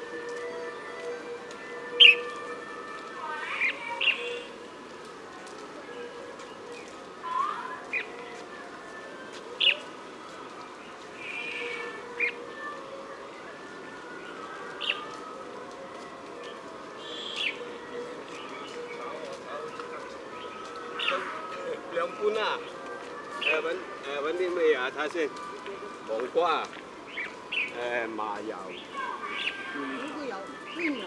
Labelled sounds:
Red-whiskered Bulbul (Pycnonotus jocosus)
- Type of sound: call